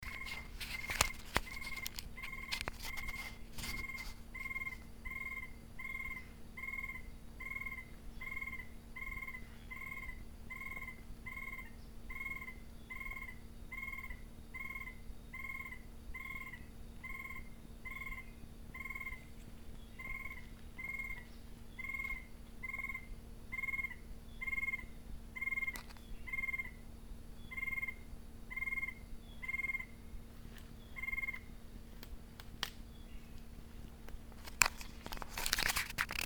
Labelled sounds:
'Alto Pisones' Tapaculo (Scytalopus sp)
- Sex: male
- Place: El Carmen, Choco, Colombia
- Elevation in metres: 650
- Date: 2012-06-17 10:00